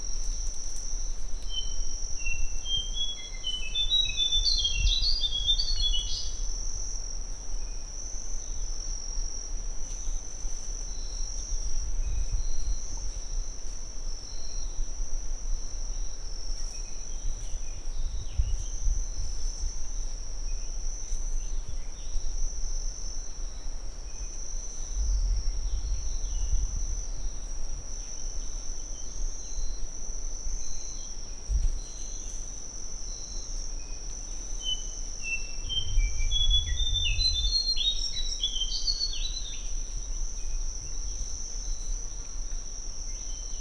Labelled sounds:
Lesser Shortwing (Brachypteryx leucophris)
- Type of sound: song
- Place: Karera, East Sumba Regency, East Nusa Tenggara, Indonesia
- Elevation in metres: 1200
- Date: 2014-08-02 14:26
- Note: This is the first observation of Lesser Shortwing on Sumba